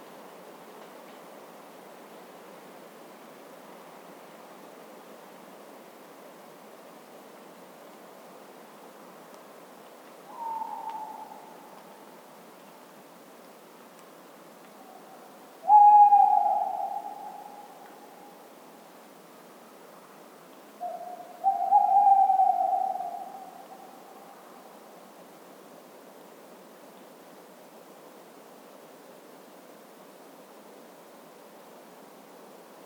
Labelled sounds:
Tawny Owl (Strix aluco)
- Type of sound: song